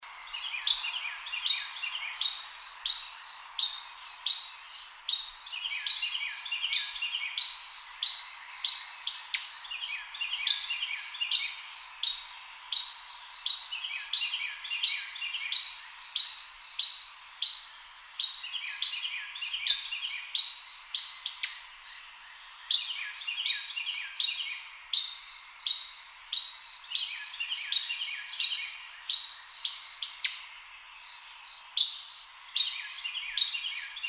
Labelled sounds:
Acadian Flycatcher (Empidonax virescens)
- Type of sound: dawn song
- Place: Glassboro WMA, NJ, United States
- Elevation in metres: 40
- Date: 2013-06-09 05:07